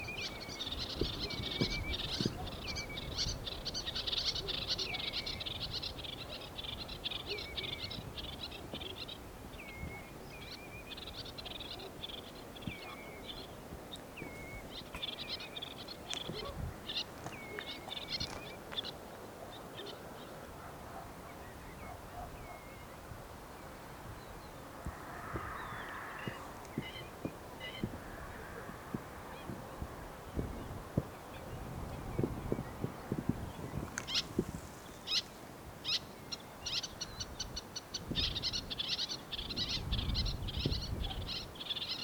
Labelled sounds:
Little Tern (Sternula albifrons)
- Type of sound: flight call
- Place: Cabanas de Tavira (near Cabanas), Tavira, Faro, Portugal
- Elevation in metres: 0
- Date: 2020-04-22 19:23